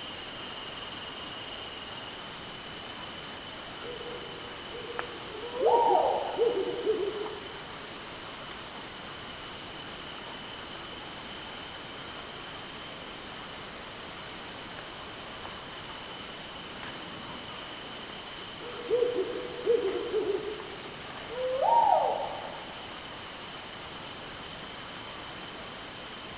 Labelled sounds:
African Wood Owl (Strix woodfordii)
- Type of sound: call